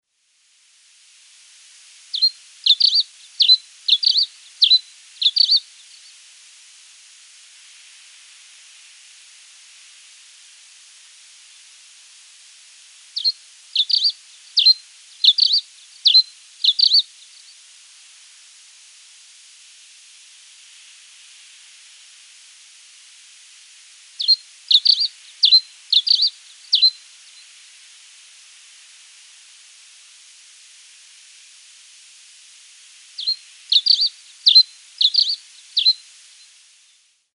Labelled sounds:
Black-hooded Sierra Finch (Phrygilus atriceps)
- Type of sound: song
- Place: Quillacolla, Cochabamba, Bolivia
- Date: 1997-03-30